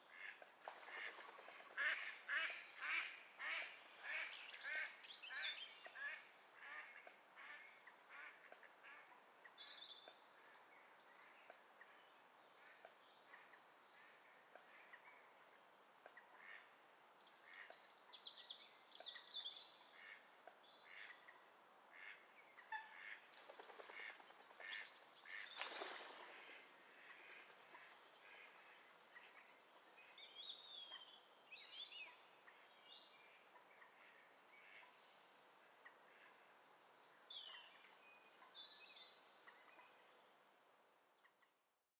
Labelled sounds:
Mallard (Anas platyrhynchos)
- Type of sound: call